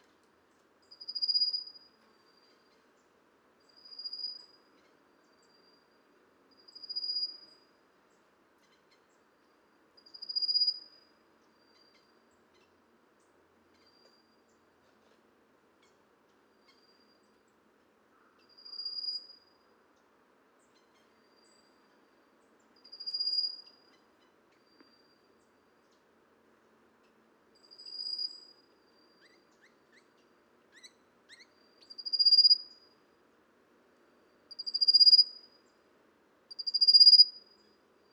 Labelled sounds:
Rufous-faced Warbler (Abroscopus albogularis)
- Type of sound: song